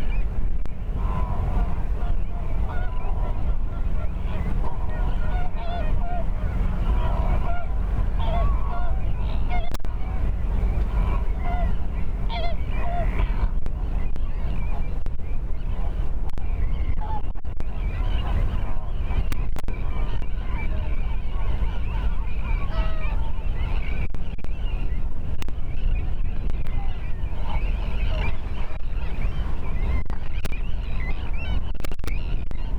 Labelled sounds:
Sandwich Tern (Thalasseus sandvicensis)